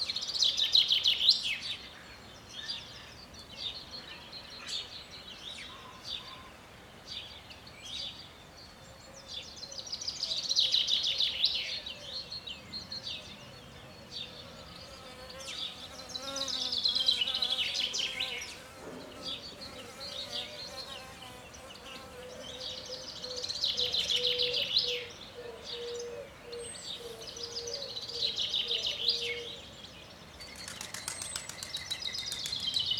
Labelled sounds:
Common Chaffinch (Fringilla coelebs)
- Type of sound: song